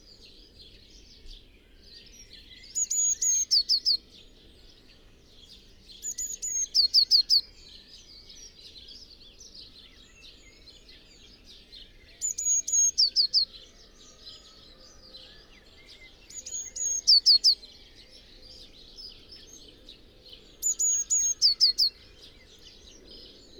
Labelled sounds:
Eurasian Blue Tit (Cyanistes caeruleus)
- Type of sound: call
- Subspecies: obscurus
- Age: adult
- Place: Ryedale District, (near Helperthorpe), North Yorkshire, England, United Kingdom
- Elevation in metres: 80
- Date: 2020-04-16 05:34
- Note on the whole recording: Blue tit call ... dpa 4060s in parabolic to MixPre3 ... not filtered ... background noise